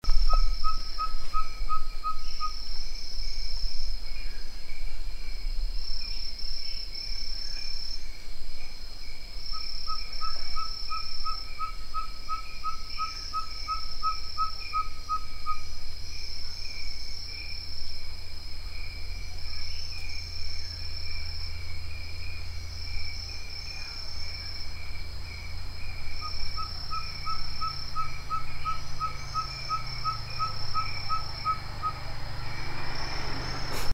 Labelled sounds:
Ferruginous Pygmy Owl (Glaucidium brasilianum)
- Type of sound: song
- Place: Reserva Ecológica de Guapi Açu (REGUA), RJ, Brazil
- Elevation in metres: 30
- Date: 2014-10-14 04:40
- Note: Song at first light from a bird just down the secondary forest wooded slope from the main lodge (hence the traffic). Signal amplified a few dB